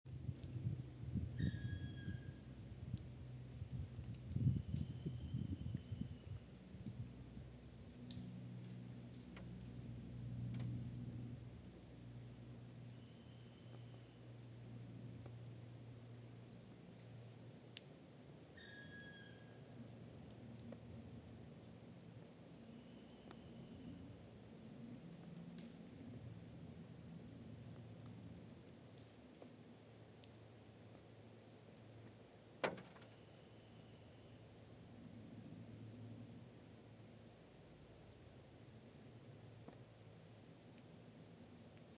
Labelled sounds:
Black Woodpecker (Dryocopus martius)
- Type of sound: call
- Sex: female
- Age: adult
- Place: Sila National Park, Province of Cosenza, Calabria, Italy
- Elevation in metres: 1600
- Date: 2023-02-03 13:21